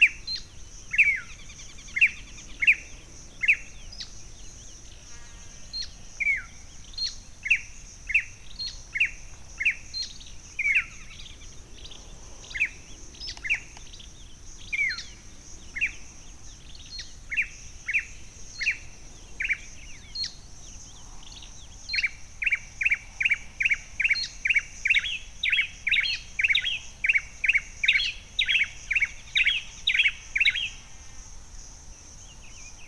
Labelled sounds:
Long-billed Wren (Cantorchilus longirostris)
- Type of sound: song